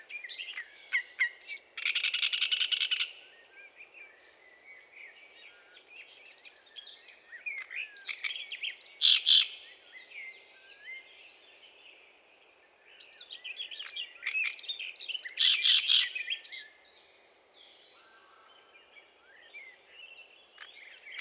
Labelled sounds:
Great Reed Warbler (Acrocephalus arundinaceus)
- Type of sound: song
- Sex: male
- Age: adult
- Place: Hersfeld-Rotenburg (near Wildeck), Kassel, Hessen, Germany
- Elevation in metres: 220
- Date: 2022-06-01 21:30